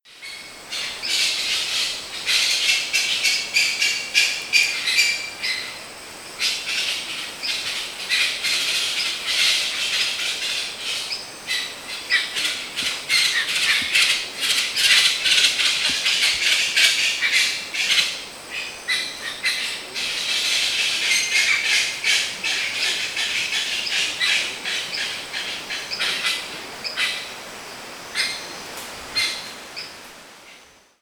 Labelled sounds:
Grey-winged Trumpeter (Psophia crepitans)
- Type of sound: alarm call
- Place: Kourou, piste de la Montagne Plomb, French Guiana
- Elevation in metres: 10
- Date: 2020-01-13 15:00